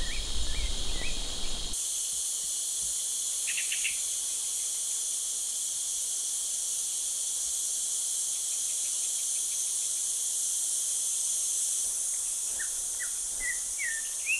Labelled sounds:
Long-billed Bernieria (Bernieria madagascariensis)
- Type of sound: song